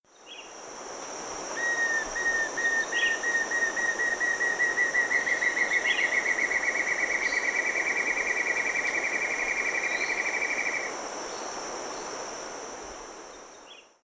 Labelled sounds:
Black-and-yellow Broadbill (Eurylaimus ochromalus)
- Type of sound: song
- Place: Sarawak; Sri Aman Division, Batang Ai National Park, Lubang Baya field station, Malaysia
- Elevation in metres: 150
- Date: 2017-10-02 09:08
- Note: secondary forest edge with bamboo Field Number: SWK2017 JRS 86